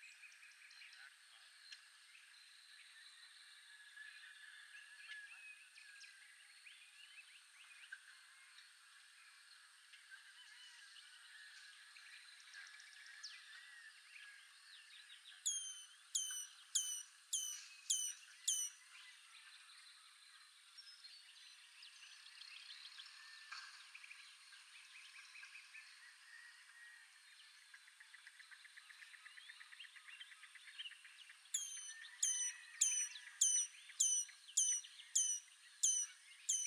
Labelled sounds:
Violet-crowned Hummingbird (Leucolia violiceps)
- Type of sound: song